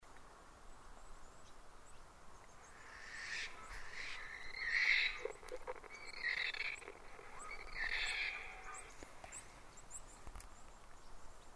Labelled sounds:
Harwood's Spurfowl (Pternistis harwoodi)
- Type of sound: call
- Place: Jamma river, Ethiopia
- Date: 2009-10-11 7:00
- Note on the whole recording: only 99% sure, not seen while calling